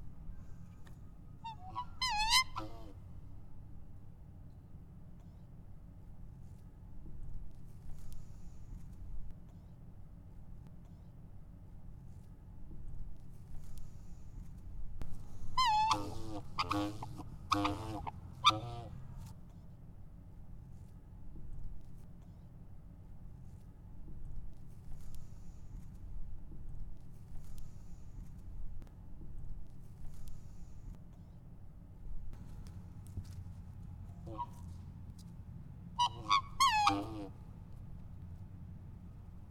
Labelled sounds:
Black Swan (Cygnus atratus)
- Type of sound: call